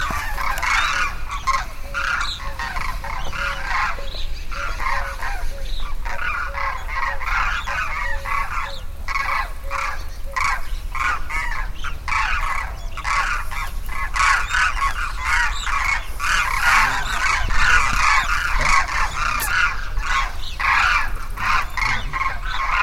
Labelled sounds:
Demoiselle Crane (Grus virgo)
- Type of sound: flight call
- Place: Tal Chapar, Rajasthan, India
- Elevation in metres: 300
- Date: 2013-11-25 10:30
- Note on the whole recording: A medium sized flock circling overhead and making this non-stop call